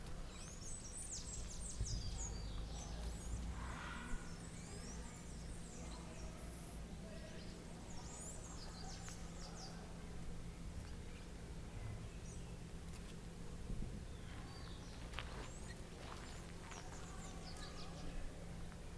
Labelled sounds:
Palm Tanager (Thraupis palmarum)
- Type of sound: song
- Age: adult
- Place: Condomínio Mansões do Araguaia - Nova Crixás, Goiás, Brazil
- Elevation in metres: 240
- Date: 2023-10-12 17:51
- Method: in the hand